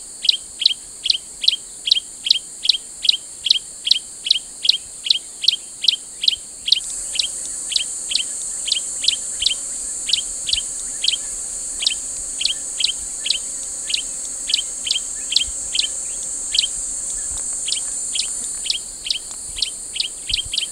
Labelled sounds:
Senegal Eremomela (Eremomela pusilla)